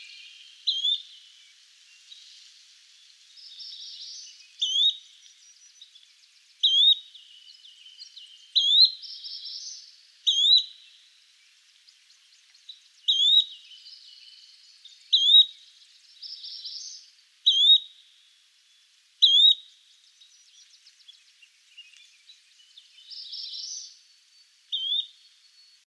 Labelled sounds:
Yellow-bellied Flycatcher (Empidonax flaviventris)
- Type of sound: call